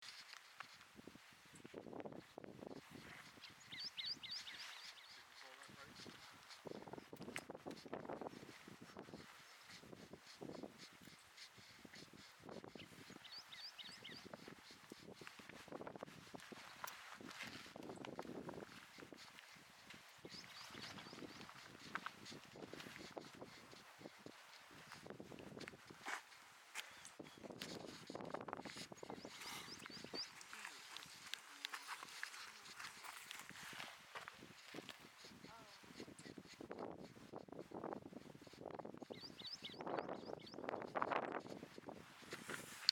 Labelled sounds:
Canyon Towhee (Melozone fusca)
- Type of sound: song
- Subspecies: mesata
- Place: Picture Canyon, Baca County, Colorado, United States
- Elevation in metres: 1300
- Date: 2016-05-14 12:30
- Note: Five song clauses from territorial male. Original recording amplified 4x and filtered using WavePad Sound Editor